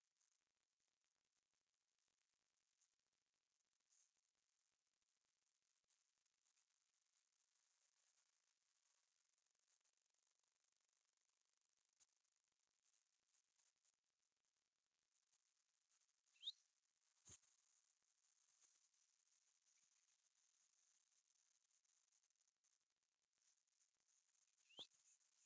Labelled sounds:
Common Rosefinch (Carpodacus erythrinus)
- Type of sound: call